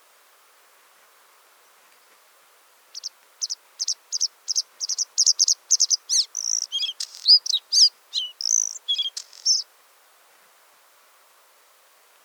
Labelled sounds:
Bluethroat (Luscinia svecica)